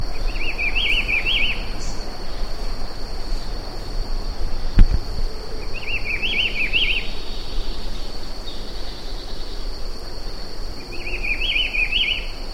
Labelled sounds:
Rufous-browed Peppershrike (Cyclarhis gujanensis)
- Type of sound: song
- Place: Estação Ecológica Mata Preta, Abelardo Luz, Santa Catarina, Brazil
- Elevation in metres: 950
- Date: 2014-02-03 07:30